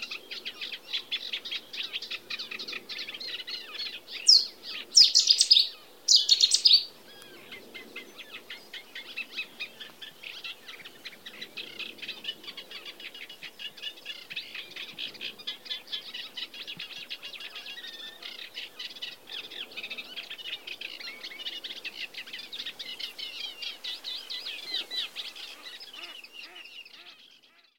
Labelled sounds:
Eurasian Reed Warbler (Acrocephalus scirpaceus)
- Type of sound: song